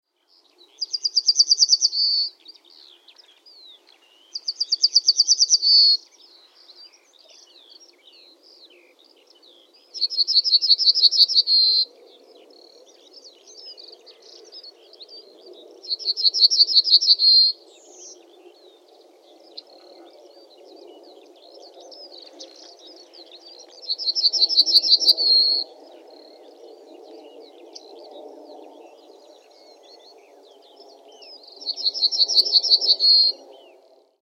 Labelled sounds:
Yellowhammer (Emberiza citrinella)
- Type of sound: song
- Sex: male
- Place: Coto Vello, As Rabadeiras, Forcarei, Galicia, Spain
- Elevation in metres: 700
- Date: 2022-03-18 19:00